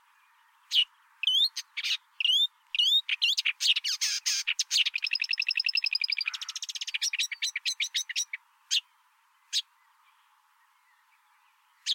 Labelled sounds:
Marsh Warbler (Acrocephalus palustris)
- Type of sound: song